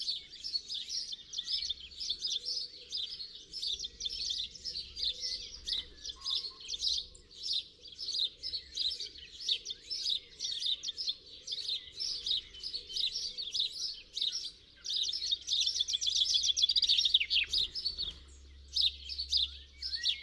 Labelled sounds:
House Sparrow (Passer domesticus)
- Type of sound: call
- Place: Ryedale District (near Helperthorpe), North Yorkshire, England, United Kingdom
- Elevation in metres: 80
- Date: 2008-05-22 05:14